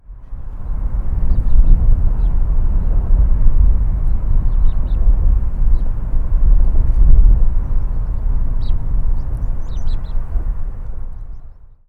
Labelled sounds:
Richard's Pipit (Anthus richardi)
- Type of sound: flight call
- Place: Filey, North Yorkshire, United Kingdom
- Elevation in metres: 50
- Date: 2022-01-14 11:30